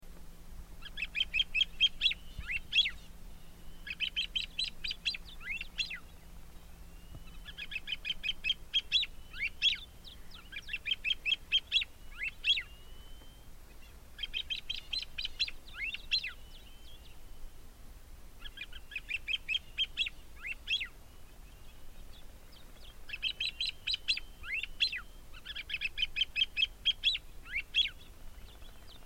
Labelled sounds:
Grey-winged Francolin (Scleroptila afra)
- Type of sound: call
- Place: Kat Kop Farm 40km north of Cradock, South Africa
- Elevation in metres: 1000
- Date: 2016-07-16 08:00